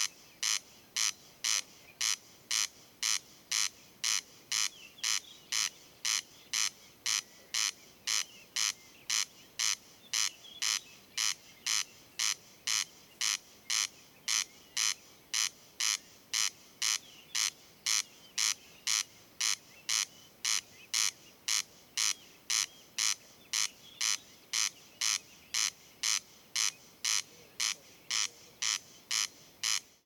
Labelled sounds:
Corn Crake (Crex crex)
- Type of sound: song